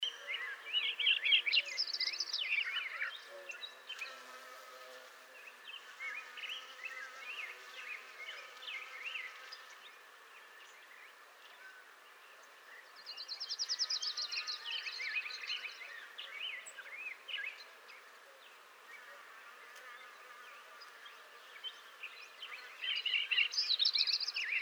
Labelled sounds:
Lincoln's Sparrow (Melospiza lincolnii)
- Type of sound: song, subsong
- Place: Portal, Arizona, United States
- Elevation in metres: 1400
- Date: 2015-05-13 16:23
- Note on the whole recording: migrant or wintering bird, singing softly or very softly from only 4m away, hard for me to hear; about 1 m up in mesquite thicket, preening much of the time; this species rarely sings as a migrant in this area; quite possibly the same bird as recorded twice earlier today and yesterday, this a much longer recording; just singing parts of a song in the middle, and some rather odd songs toward the end (subsong/learning/practicing?)